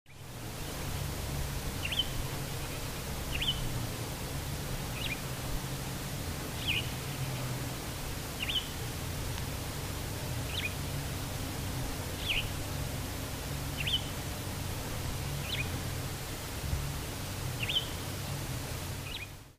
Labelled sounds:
Grey Vireo (Vireo vicinior)
- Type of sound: song
- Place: Chisos Basin, Big Bend NP, Brewster Co. TX, United States
- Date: 2010-07-14